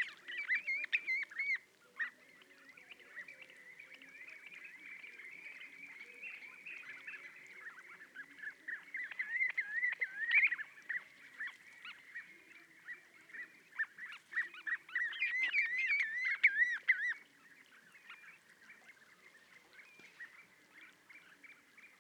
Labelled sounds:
Common Ringed Plover (Charadrius hiaticula)